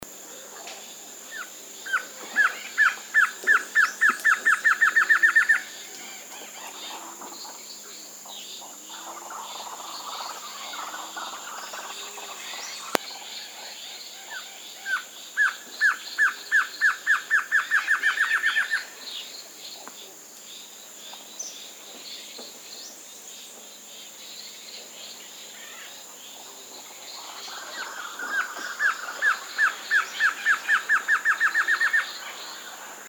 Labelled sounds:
Glossy Antshrike (Sakesphorus luctuosus)
- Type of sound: song
- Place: Rio Araguaia. Caseara, Brazil
- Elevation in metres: 180
- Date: 2002-01-26 17:31
- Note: island in rio Araguaia - natural song, probably by male, quite high in tree in water